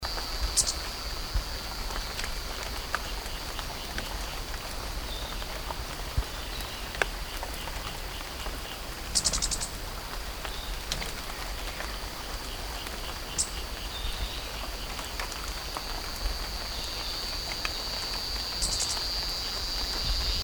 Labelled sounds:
Star-throated Antwren (Rhopias gularis)
- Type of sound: call
- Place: Parque Nacional Itatiaia (Hotel Simon), Rio de Janeiro, Brazil
- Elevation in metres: 1080
- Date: 2004-02-23